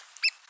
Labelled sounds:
American Oystercatcher (Haematopus palliatus)
- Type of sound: call
- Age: adult
- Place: Topolobampo, Ahome, Sinaloa, Mexico
- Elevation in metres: 40
- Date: 2020-01-08 08:00
- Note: Recforge ll en moto G5 plus